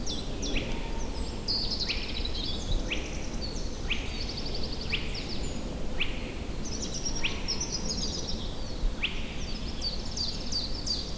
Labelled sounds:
Spotted Crake (Porzana porzana)
- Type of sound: song
- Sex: male
- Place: Gmina Izabelin, Warsaw West County, mazowieckie, Poland
- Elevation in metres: 80
- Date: 2019-04-22 07:00
- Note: Reed bed in riparian forest